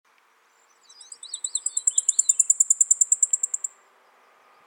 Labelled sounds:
Blackpoll Warbler (Setophaga striata)
- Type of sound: song
- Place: Near Tangle Lakes lodge, Valdez-Cordova, Alaska, United States
- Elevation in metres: 950
- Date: 2021-07-03 10:30